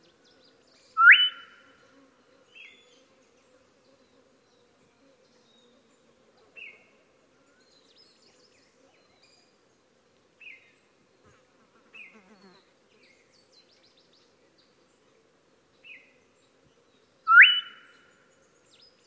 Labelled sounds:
Pale-browed Tinamou (Crypturellus transfasciatus)
- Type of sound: song
- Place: Quebrada Frejolillo - Piura, Peru
- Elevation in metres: 500
- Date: 2015-07-05 07:30